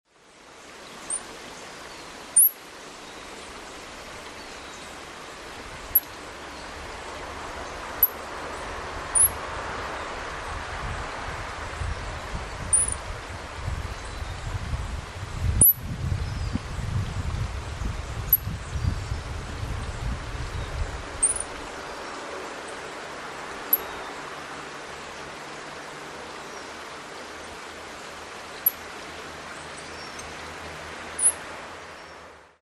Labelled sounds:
Rainbow Starfrontlet (Coeligena iris)
- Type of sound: call
- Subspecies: iris
- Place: Parque Universitario (PUEAR), Universidad Nacional de Loja, Loja, Ecuador
- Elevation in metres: 2300
- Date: 2014-11-01 10:00